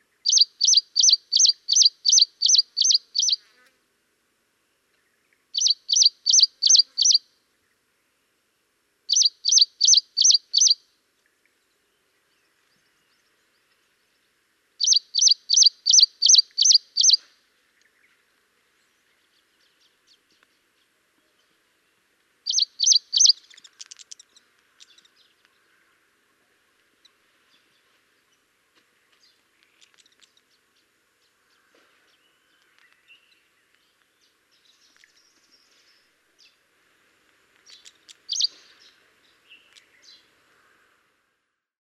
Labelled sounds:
Ashy Prinia (Prinia socialis)